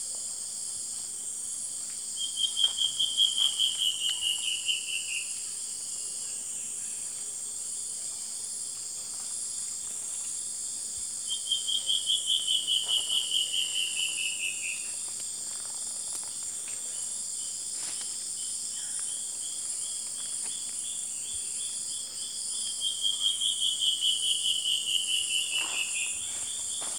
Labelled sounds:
Black-faced Antbird (Myrmoborus myotherinus)
- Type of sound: song